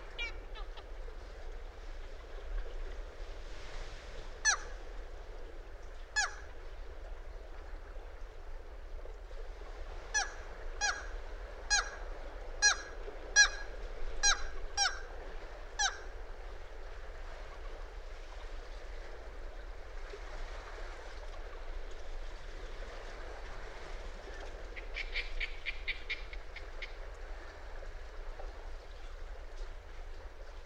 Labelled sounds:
Black-legged Kittiwake (Rissa tridactyla)
- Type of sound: call